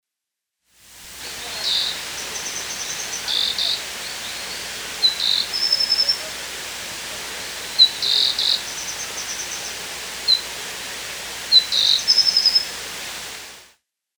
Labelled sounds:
Little Pied Flycatcher (Ficedula westermanni)
- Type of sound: song
- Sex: male
- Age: adult
- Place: Dhap Kharka camp, Sankhuwasabha (near Yaphu), Koshi, Eastern Development Region, Nepal
- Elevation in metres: 2600
- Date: 1990-03-28 15:00